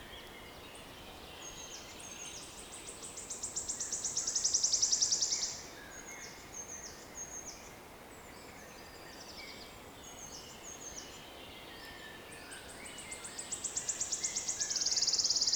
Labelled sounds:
Wood Warbler (Phylloscopus sibilatrix)
- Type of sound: song